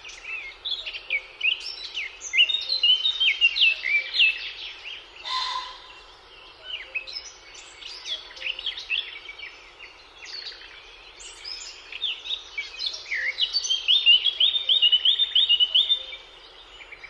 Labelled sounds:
Eurasian Blackcap (Sylvia atricapilla)
- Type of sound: song